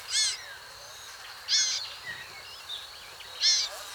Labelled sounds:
Slaty Vireo (Vireo brevipennis)
- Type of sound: begging call
- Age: nestling
- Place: Monte Alban, Oaxaca, Mexico
- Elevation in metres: 1900
- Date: 2022-07-15 11:02